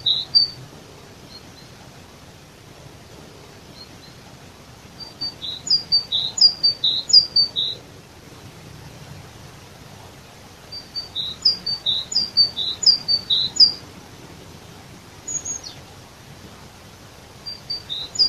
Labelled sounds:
Great Tit (Parus major)
- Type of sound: song